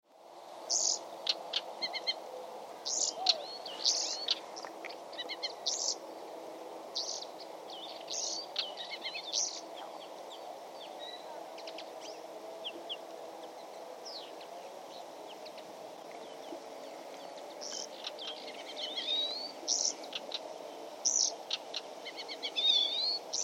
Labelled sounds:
European Stonechat (Saxicola rubicola)
- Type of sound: call, song
- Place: Barazón, Santiso, A Coruña, Galicia, Spain
- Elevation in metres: 420
- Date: 2022-02-26 14:00